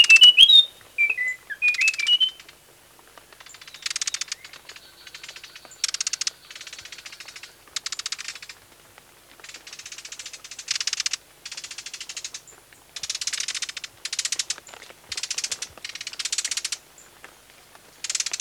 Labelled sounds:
Munchique Wood Wren (Henicorhina negreti)